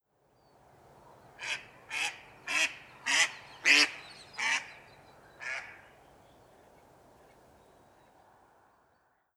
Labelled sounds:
Mallard (Anas platyrhynchos)
- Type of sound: flight call
- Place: Skärjavan, Rönnholm, Nordmaling Municipality, Västerbottens län, Sweden
- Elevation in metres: 10
- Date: 2021-04-26 06:00